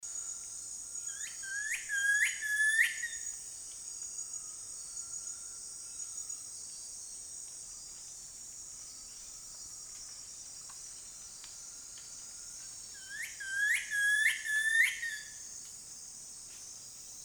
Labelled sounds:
Northern Barred Woodcreeper (Dendrocolaptes sanctithomae)
- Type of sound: call
- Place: Altos del Torreón, Altos de Cerro Azul, Panama
- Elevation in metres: 800
- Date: 2011-05-20